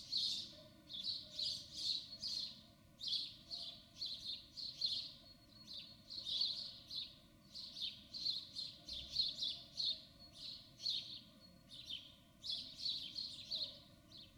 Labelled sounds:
House Sparrow (Passer domesticus)